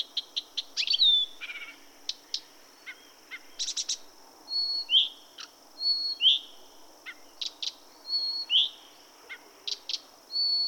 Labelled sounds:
Blyth's Reed Warbler (Acrocephalus dumetorum)